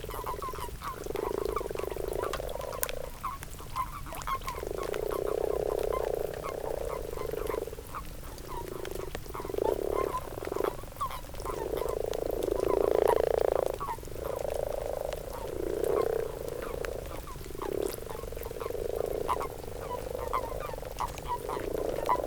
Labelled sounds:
Common Frog (Rana temporaria)
- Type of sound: advertisement call